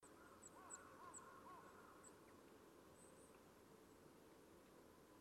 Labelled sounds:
Goldcrest (Regulus regulus)
- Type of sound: call
- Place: Nemuro-shi, Hokkaidō, Japan
- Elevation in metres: 70
- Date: 2015-01-21 15:30